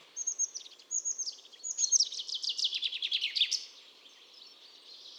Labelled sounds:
European Crested Tit (Lophophanes cristatus)
- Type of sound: song
- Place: Saint-Léger-en-Yvelines, Yvelines, Île-de-France, France
- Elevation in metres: 130
- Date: 2021-03-07 08:00